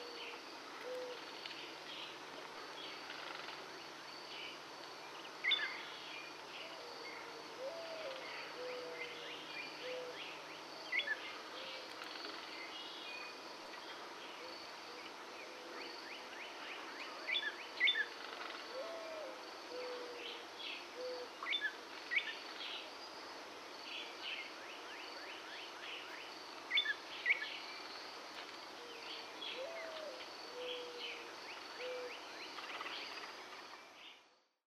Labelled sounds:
Northern Cardinal (Cardinalis cardinalis)
- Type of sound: song